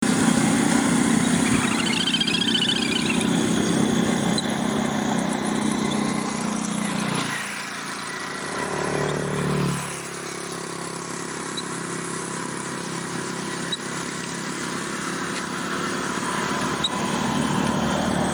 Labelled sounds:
Little Grebe (Tachybaptus ruficollis)
- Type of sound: call
- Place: Falam (near Rihkhawdar), Falam, Chin State, Myanmar
- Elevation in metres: 900
- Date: 2018-01-25 11:30